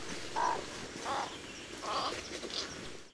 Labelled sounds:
Chinese Pond Heron (Ardeola bacchus)
- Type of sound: call
- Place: Cat Tien National Park, Cochinchina, Vietnam
- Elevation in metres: 70
- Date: 2013-01-01 08:56